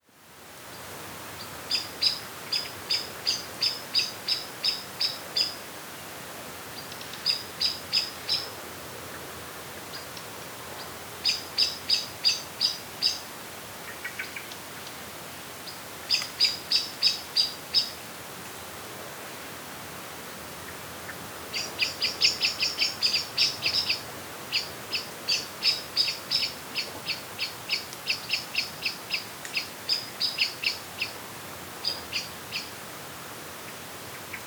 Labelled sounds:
Common Blackbird (Turdus merula)
- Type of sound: alarm call
- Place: Santiago (near Tavira), Tavira, Faro, Portugal
- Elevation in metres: 10
- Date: 2019-09-20 10:25